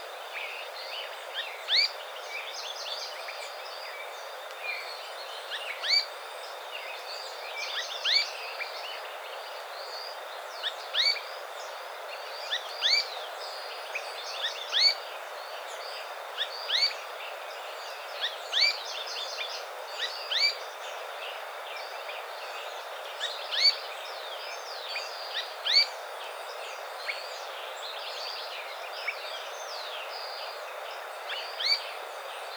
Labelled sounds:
Azara's Spinetail (Synallaxis azarae)
- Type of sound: song
- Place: Valera (near Cocachimba), Provincia de Bongará, Amazonas, Peru
- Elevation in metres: 1800
- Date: 2023-03-05 07:00